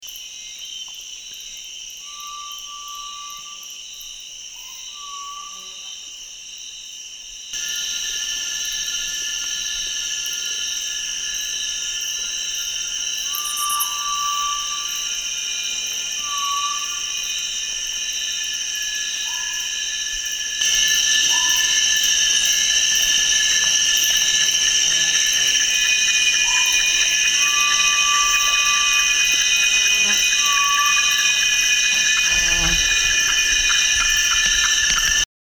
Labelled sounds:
White-throated Tinamou (Tinamus guttatus)
- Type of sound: song
- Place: Manuripi, Departamento de Pando, Bolivia
- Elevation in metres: 260
- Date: 2019-08-22 18:32
- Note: probably a Tinamou, We took about a minute away between the 1st and the 2nd song and nearly one and a half minute away between the 2nd and the 3rd song to shorten the tape which was originally nearly 3 minutes